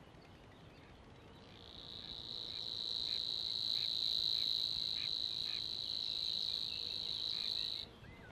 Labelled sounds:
Savi's Warbler (Locustella luscinioides)
- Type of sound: song
- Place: Bilyavtsi, Brodivs'kyi district, Lviv Oblast, Ukraine
- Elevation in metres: 200
- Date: 2021-07-04 10:30